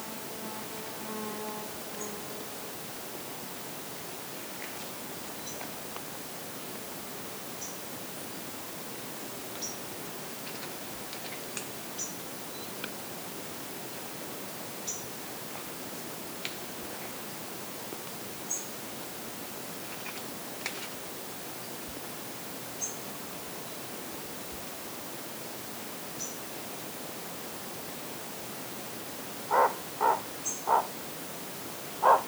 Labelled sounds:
Wagler's Toucanet (Aulacorhynchus wagleri)
- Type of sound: call